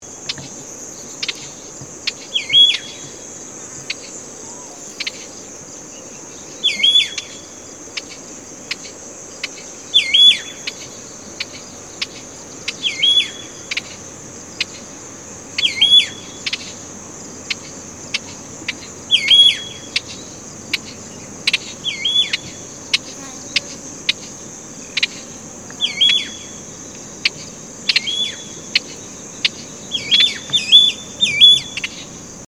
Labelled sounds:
Clamorous Reed Warbler (Acrocephalus stentoreus)
- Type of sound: call
- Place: Dhofar Governorate, Oman
- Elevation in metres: 200
- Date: 2018-11-17 18:15